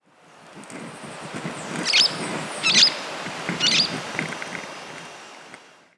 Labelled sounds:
Blue-headed Parrot (Pionus menstruus)
- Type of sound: flight call
- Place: El Valle, Antón, Antón, Coclé Province, Panama
- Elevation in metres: 850
- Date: 2020-03-10 12:30